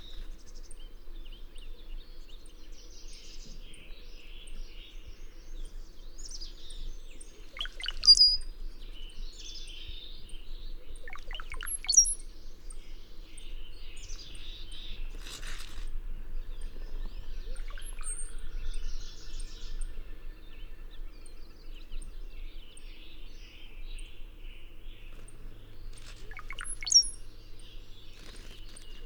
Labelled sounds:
Brown-headed Cowbird (Molothrus ater)
- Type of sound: song